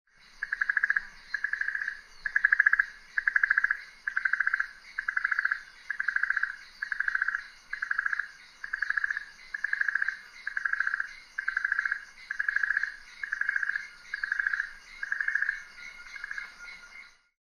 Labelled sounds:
Speckled Tinkerbird (Pogoniulus scolopaceus)
- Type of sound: song
- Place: Atewa Range, Sagyimase, Ghana
- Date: 2022-03-11 14:30